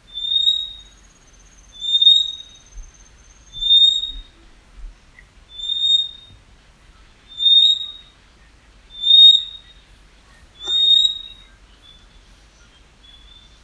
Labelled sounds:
White-headed Robin-Chat (Cossypha heinrichi)
- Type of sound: call